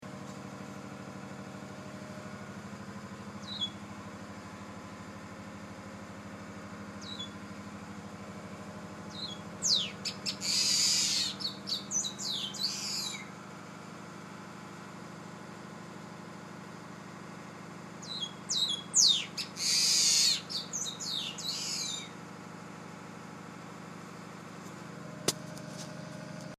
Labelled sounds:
Long-tailed Meadowlark (Leistes loyca)
- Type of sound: song
- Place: Lago Buenos Aires Department, Santa Cruz, Argentina
- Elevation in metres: 600
- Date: 2015-02-03 08:30
- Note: Recorded on iPhone 5s, loud generator in background but not loud enough to drown out the bird, location approximate